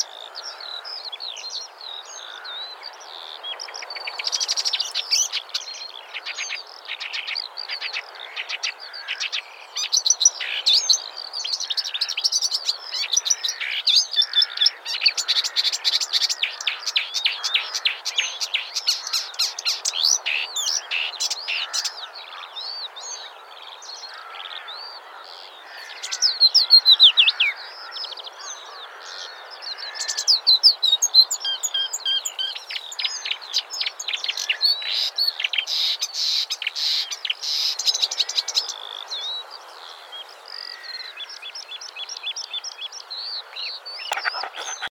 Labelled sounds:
Marsh Warbler (Acrocephalus palustris)
- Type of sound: song